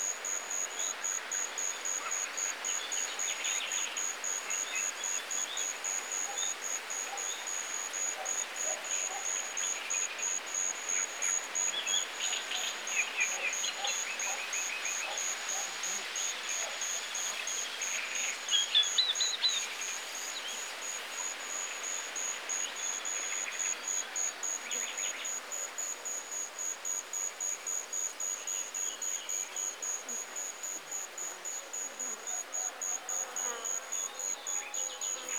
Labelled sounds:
Reed Cricket (Natula averni)
- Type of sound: calling song